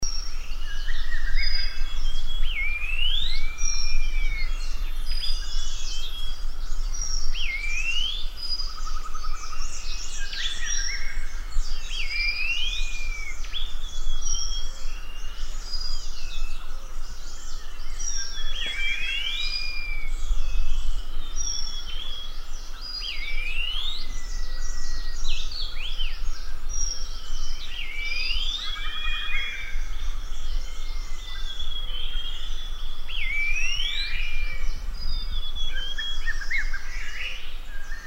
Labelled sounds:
Blue-winged Laughingthrush (Trochalopteron squamatum)
- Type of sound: call
- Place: Eaglenest Wildlife Sanctuary, Arunachal Pradesh, India
- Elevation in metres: 2100
- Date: 2011-04-23 07:10